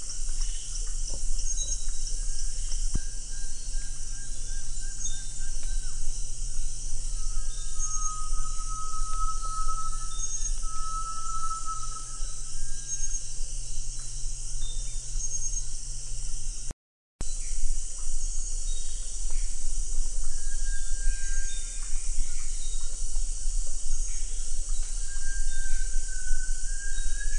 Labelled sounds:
Great Tinamou (Tinamus major)
- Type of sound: song